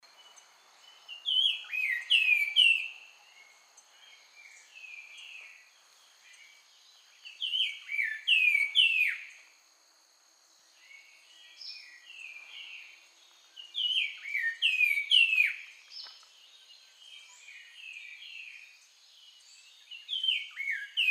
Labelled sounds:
Nava's Wren (Hylorchilus navai)
- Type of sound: call, song
- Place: Reserva de la Biosfera Selva el Ocote, Chiapas, Mexico
- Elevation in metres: 800
- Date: 2015-03-20 08:38
- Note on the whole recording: 2nd recording of this individual; counter-singing to a real bird, both in delayed response to playback